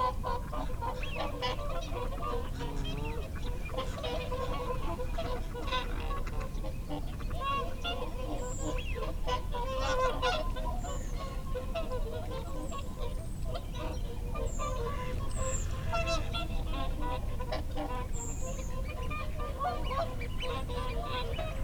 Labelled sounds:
Whooper Swan (Cygnus cygnus)